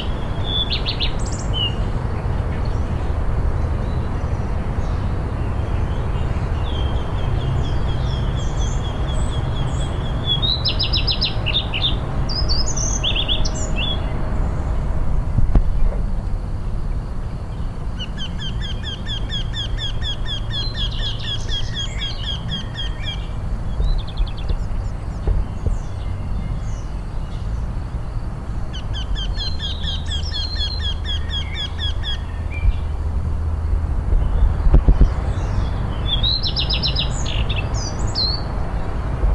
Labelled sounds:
Eurasian Wryneck (Jynx torquilla)
- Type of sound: song